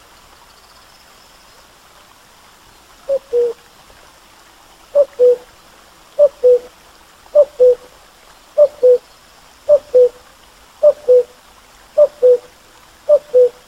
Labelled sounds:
Common Cuckoo (Cuculus canorus)
- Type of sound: song